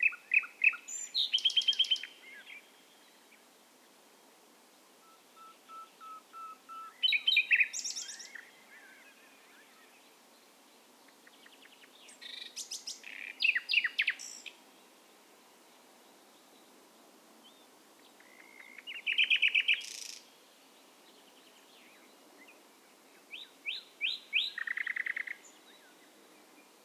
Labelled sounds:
Common Nightingale (Luscinia megarhynchos)
- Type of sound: song